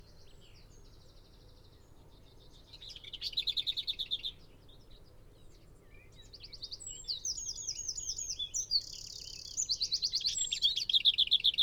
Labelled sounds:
Lesser Whitethroat (Curruca curruca)
- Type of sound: song, subsong
- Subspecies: curruca
- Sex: male
- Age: adult
- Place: Ryedale District, (near Helperthorpe), North Yorkshire, England, United Kingdom
- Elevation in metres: 100
- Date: 2022-04-29 06:40